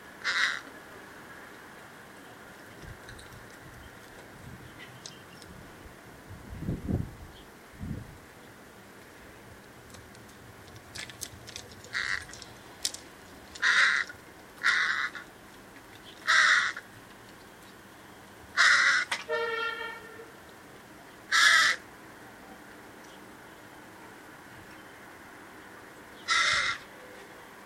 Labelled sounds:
Hooded Crow (Corvus cornix)
- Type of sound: begging call
- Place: Berlin-Kreuzberg, Germany
- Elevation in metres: 40
- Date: 2022-07-22 09:42